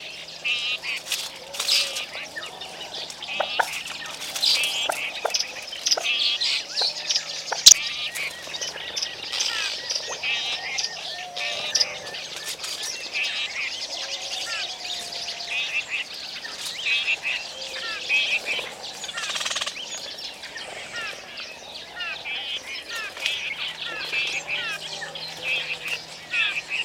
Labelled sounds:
Southern Fiscal (Lanius collaris)
- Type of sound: call
- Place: Emthanjeni Local Municipality, Bo-Karoo, Northern Cape, South Africa
- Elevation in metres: 1300
- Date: 2020-10-19 06:00